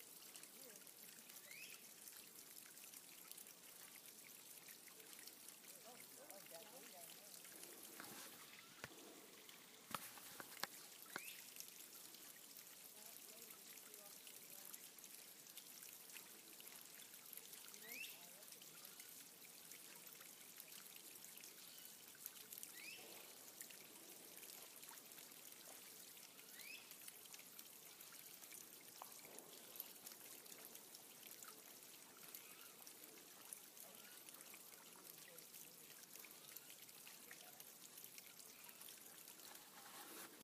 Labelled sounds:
Great Crested Flycatcher (Myiarchus crinitus)
- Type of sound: call